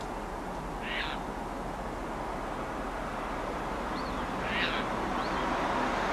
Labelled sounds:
Caspian Tern (Hydroprogne caspia)
- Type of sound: flight call, nocturnal flight call
- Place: Saint-Rambert-d'Albon, Drôme, Auvergne-Rhône-Alpes, France
- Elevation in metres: 160
- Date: 2023-09-14 05:40